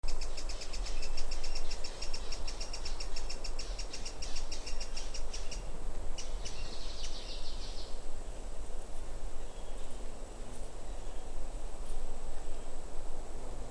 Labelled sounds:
Azure-crowned Hummingbird (Saucerottia cyanocephala)
- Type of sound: song
- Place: Lagos de Montebello, Chiapas, Mexico
- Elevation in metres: 1500
- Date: 2007-06-15 11:45